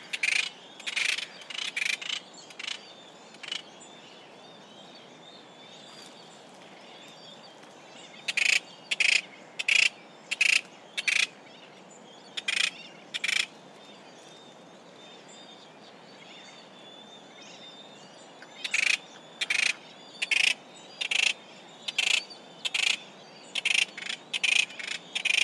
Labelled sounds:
Lesser Noddy (Anous tenuirostris)
- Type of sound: alarm call